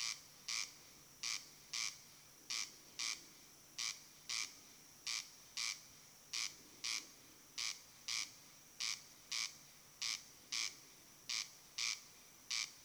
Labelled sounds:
Corn Crake (Crex crex)
- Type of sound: call